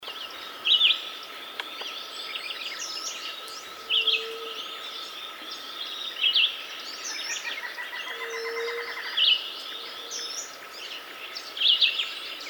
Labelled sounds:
Chivi Vireo (Vireo chivi)
- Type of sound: song
- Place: Jeremoabo, BA. Fazenda Estreito, Brazil
- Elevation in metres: 280
- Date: 2004-03-26 05:36